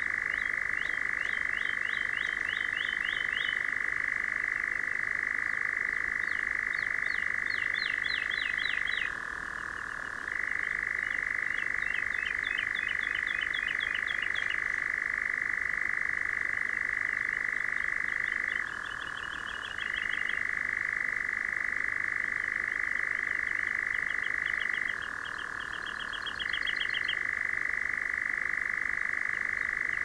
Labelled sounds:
European Nightjar (Caprimulgus europaeus)
- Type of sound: song